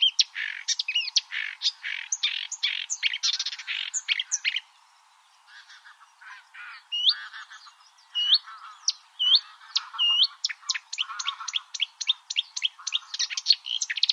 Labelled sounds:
Marsh Warbler (Acrocephalus palustris)
- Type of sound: song